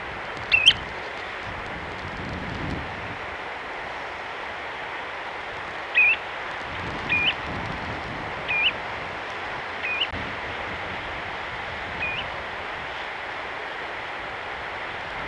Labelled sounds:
Common Ringed Plover (Charadrius hiaticula)
- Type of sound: nocturnal flight call
- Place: Île-de-Sein, Finistère, Bretagne, France
- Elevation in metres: 0
- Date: 2020-09-07 01:00